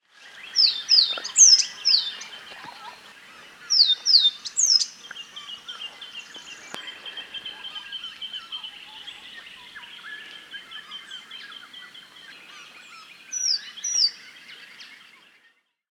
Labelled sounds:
Chestnut-rumped Thornbill (Acanthiza uropygialis)
- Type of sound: call
- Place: Gluepot, South Australia, Australia
- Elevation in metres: 70
- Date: 2016-08-31 08:00
- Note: Gaps shortened between calls